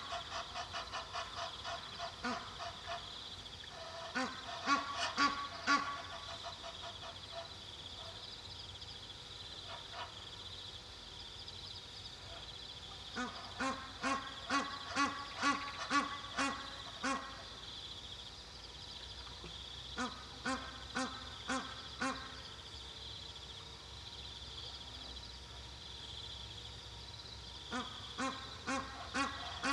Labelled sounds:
Egyptian Goose (Alopochen aegyptiaca)
- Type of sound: call